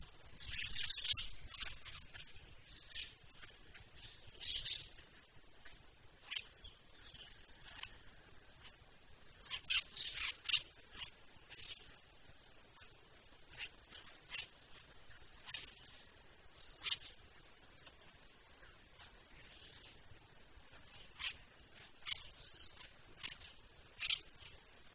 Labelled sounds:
Orange-fronted Parakeet (Eupsittula canicularis)
- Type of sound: call
- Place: SE of Sayulita Nayarit Mexico, Mexico
- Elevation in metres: 40
- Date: 2017-06-17 08:30